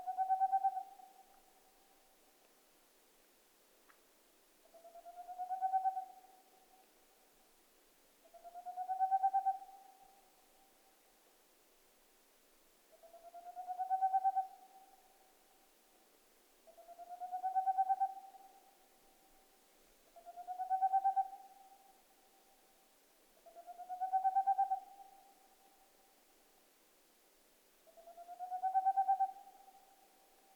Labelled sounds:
Boreal Owl (Aegolius funereus)